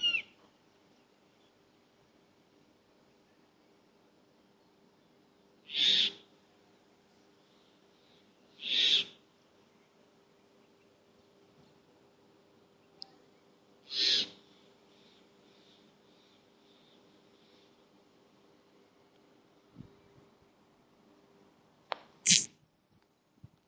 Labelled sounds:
Black Drongo (Dicrurus macrocercus)